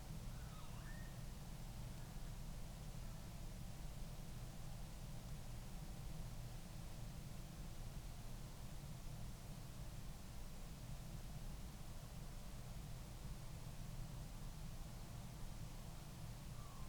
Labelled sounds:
Tawny Owl (Strix aluco)